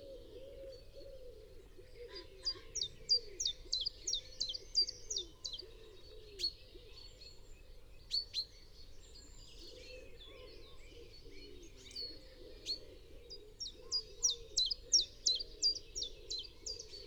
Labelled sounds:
Common Chiffchaff (Phylloscopus collybita)
- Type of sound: song